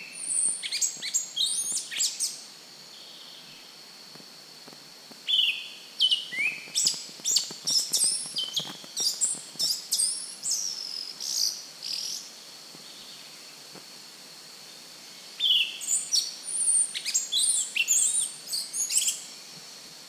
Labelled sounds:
Yellow-legged Thrush (Turdus flavipes)
- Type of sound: song